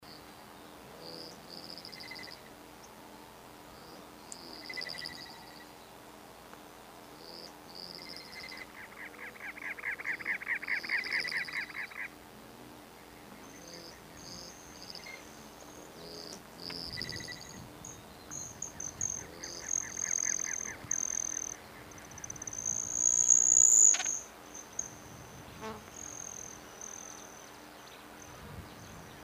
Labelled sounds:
Black-chinned Hummingbird (Archilochus alexandri)
- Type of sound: display dive
- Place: Portal, Arizona, United States
- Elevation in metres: 1400
- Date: 2013-04-14 11:19
- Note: five display dives (and an abortive one at 0:15) followed by a fun comparison (which is why I gave it an "A" when it is otherwise a "B") of a display dive by Broad-tailed Hummingbird